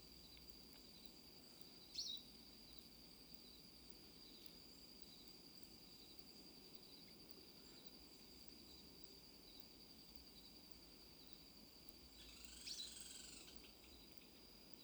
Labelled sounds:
Unicolored Antwren (Myrmotherula unicolor)
- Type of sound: call